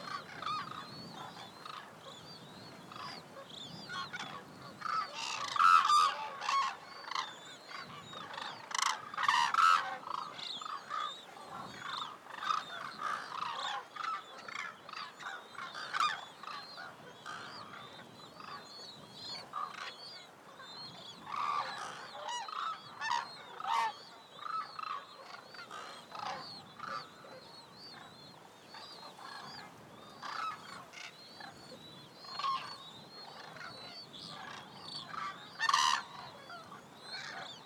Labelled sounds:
Hooded Crane (Grus monacha)
- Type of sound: call